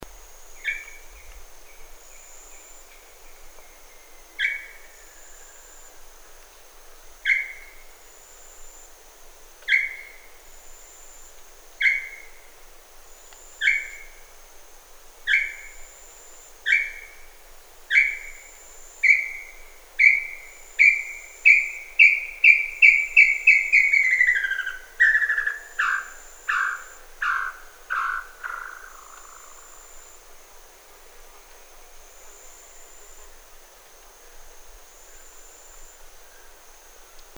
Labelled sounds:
Small-billed Tinamou (Crypturellus parvirostris)
- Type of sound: canto
- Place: Área 3 - Consultoria Terracal, Guadalupe-PI, Piauí, Brazil
- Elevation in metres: 180
- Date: 2015-03-16 05:45